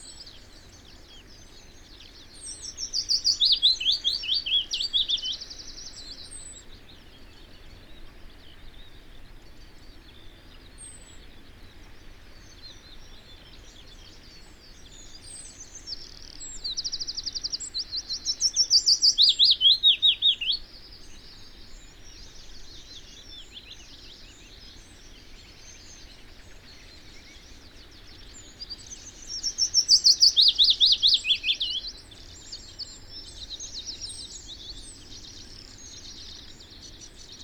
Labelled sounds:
Willow Warbler (Phylloscopus trochilus)
- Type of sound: song